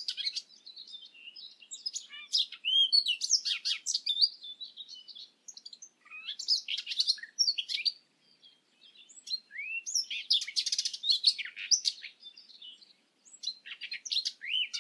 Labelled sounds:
Common Whitethroat (Curruca communis)
- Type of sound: song